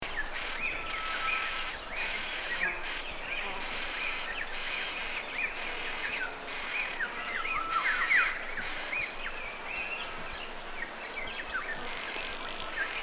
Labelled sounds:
White-breasted Cuckooshrike (Ceblepyris pectoralis)
- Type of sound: call
- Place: Dzalanyama Forest Reserve, southern access road, Central Region, Malawi
- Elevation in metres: 1200
- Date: 2015-11-26 12:45
- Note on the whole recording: High-pitched calls. One of pair on XC298425, XC298426